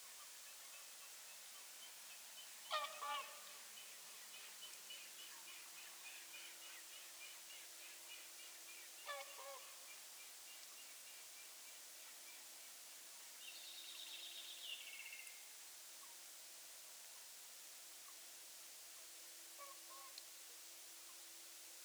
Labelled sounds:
Whooper Swan (Cygnus cygnus)
- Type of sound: flight call, nocturnal flight call
- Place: Nyköping Municipality, Södermanlands län, Sweden
- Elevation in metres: 30
- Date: 2023-04-11 00:26